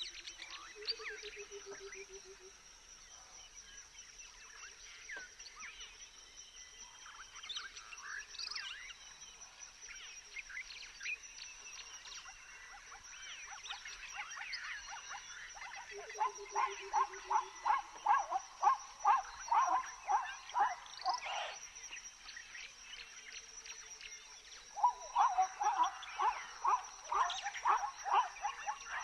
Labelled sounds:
Black-bellied Bustard (Lissotis melanogaster)
- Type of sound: call